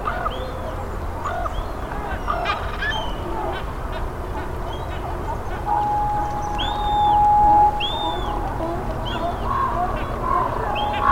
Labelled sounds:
Short-billed Gull (Larus brachyrhynchus)
- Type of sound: call